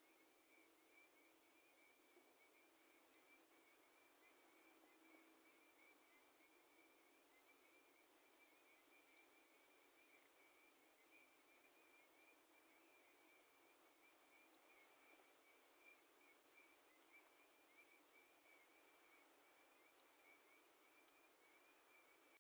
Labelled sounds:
Sickle-winged Nightjar (Eleothreptus anomalus)
- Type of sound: song